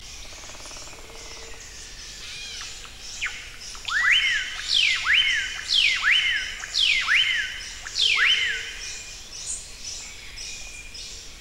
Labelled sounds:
Melodious Blackbird (Dives dives)
- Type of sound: song
- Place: Bonampak, Chiapas, Mexico
- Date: 2003-04-11 07:15
- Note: ID certainty 100%. (Archiv. tape 165 side B track 41 seq. A)